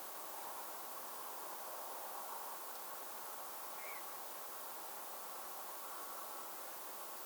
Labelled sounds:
Grey Heron (Ardea cinerea)
- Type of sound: flight call, nocturnal flight call
- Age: adult
- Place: Ida Gerhard, Netherlands
- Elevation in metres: 10
- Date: 2022-04-28 01:04